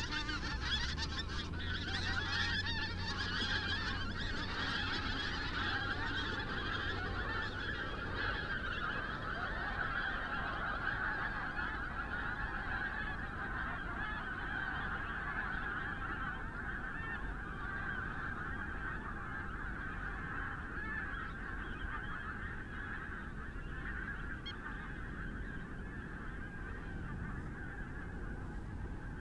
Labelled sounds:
Pink-footed Goose (Anser brachyrhynchus)